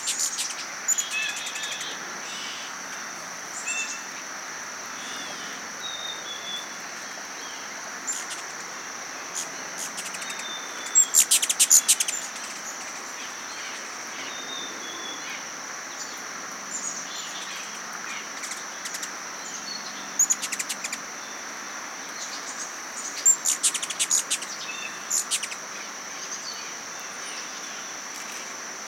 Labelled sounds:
Ruby-throated Hummingbird (Archilochus colubris)
- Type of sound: call